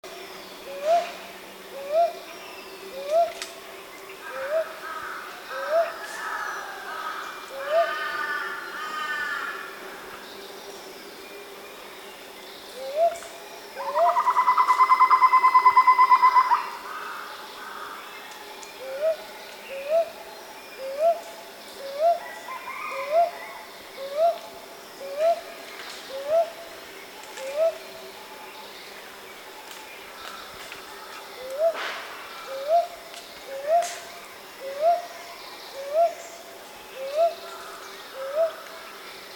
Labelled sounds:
Brown Hawk-Owl (Ninox scutulata)
- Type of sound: song
- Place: Nameri Eco Camp, Potasali, Assam, India
- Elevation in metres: 80
- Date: 2017-02-26 05:45